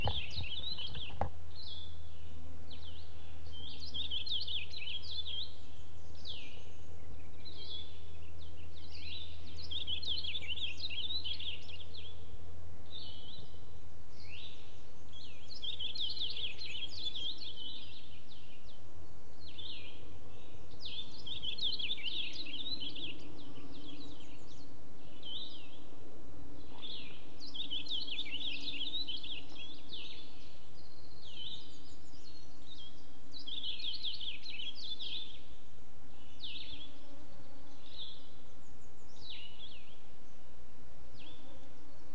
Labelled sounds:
Purple Finch (Haemorhous purpureus)
- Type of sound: song
- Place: Little River Road at Big Creek, Canada
- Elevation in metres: 10
- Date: 2020-06-09 06:41